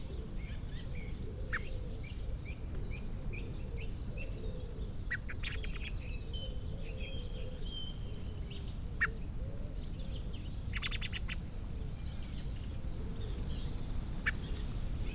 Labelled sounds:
Common Blackbird (Turdus merula)
- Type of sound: alarm call, call
- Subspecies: merula
- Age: adult
- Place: Ryedale District (near Helperthorpe), North Yorkshire, England, United Kingdom
- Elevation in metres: 80
- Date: 2024-02-04 08:43
- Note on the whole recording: Blackbird call ... from unattended time edited extended recording ... background noise